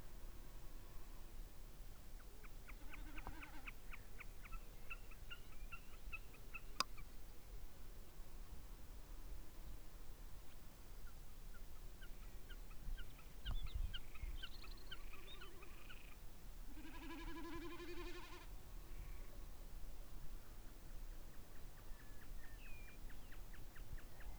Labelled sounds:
Common Snipe (Gallinago gallinago)